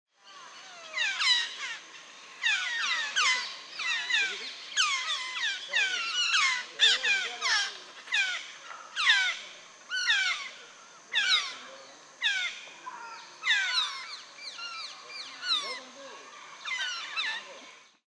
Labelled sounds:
Red-breasted Parakeet (Psittacula alexandri)
- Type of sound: call
- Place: Nameri Eco Camp, Assam, India
- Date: 2018-04-06 18:00